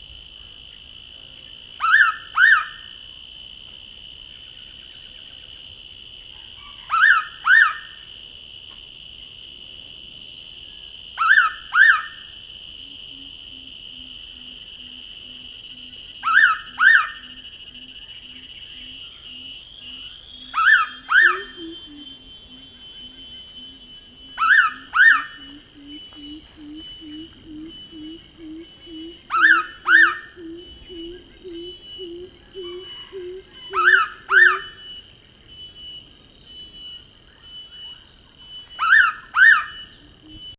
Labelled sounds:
Mangrove Pitta (Pitta megarhyncha)
- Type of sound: song